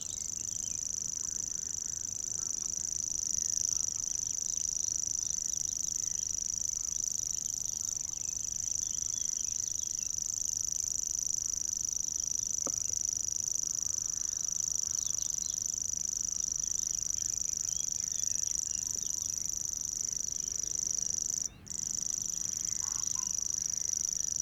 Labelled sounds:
Common Grasshopper Warbler (Locustella naevia)
- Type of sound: song